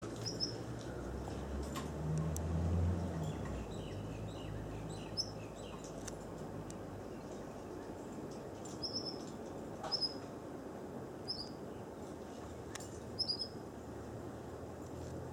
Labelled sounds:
White-throated Honeyeater (Melithreptus albogularis)
- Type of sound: call
- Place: Trinity Park, Queensland, Australia
- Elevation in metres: 20
- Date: 2013-12-30 12:00
- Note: I have boosted the loudness of the file by 300%. Calling from the top of a Foxtail Palm